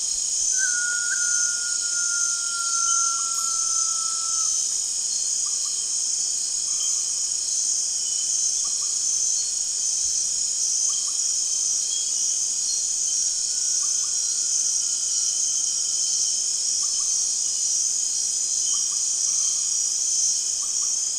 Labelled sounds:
White-winged Potoo (Nyctibius leucopterus)